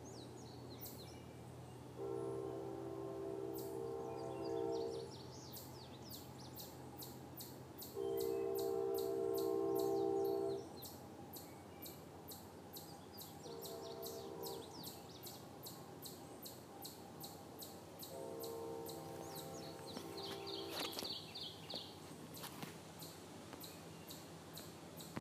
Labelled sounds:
Kentucky Warbler (Geothlypis formosa)
- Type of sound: song